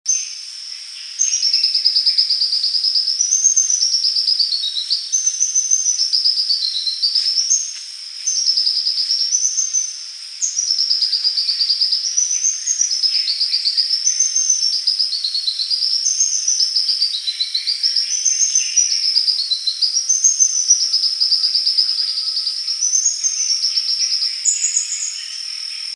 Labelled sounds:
Blue-headed Sunbird (Cyanomitra alinae)
- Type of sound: song
- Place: Buhoma2, Bwindi Impenetrable Forest, Uganda
- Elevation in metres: 1500
- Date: 2012-09-05 10:30